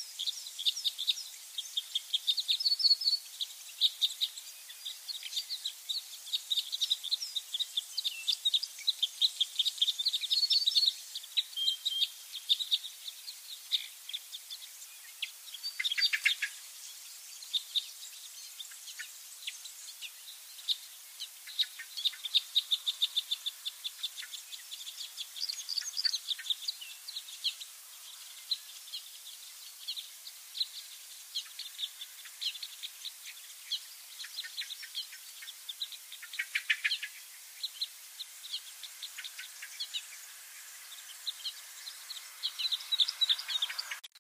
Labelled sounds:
Red Crossbill (Loxia curvirostra)